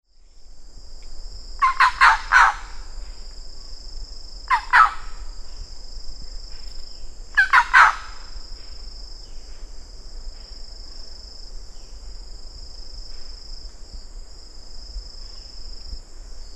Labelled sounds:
Red-throated Caracara (Ibycter americanus)
- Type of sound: song
- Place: Amazonia Lodge, Alto Madre de Dios, Peru
- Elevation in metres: 550
- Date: 2009-04-13 13:50